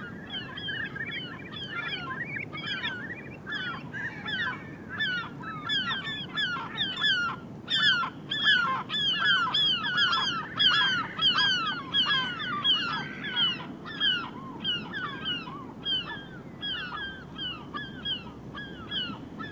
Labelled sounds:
European Herring Gull (Larus argentatus)
- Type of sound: flight call